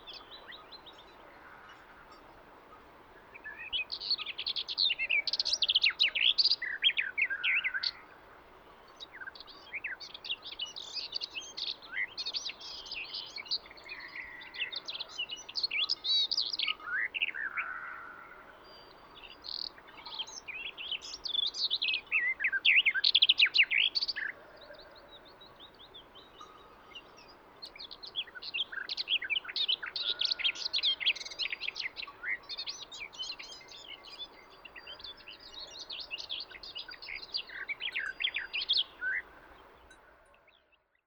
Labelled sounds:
Garden Warbler (Sylvia borin)
- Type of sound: song